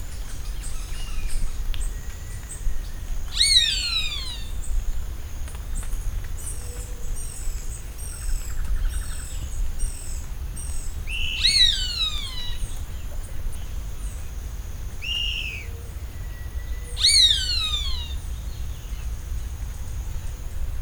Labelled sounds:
Roadside Hawk (Rupornis magnirostris)
- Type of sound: song